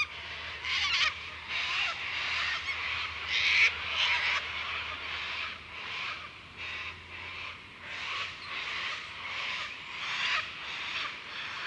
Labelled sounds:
Sulphur-crested Cockatoo (Cacatua galerita)